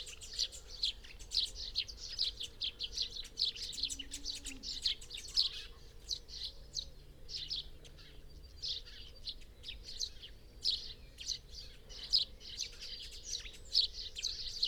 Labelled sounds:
Eurasian Tree Sparrow (Passer montanus)
- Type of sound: call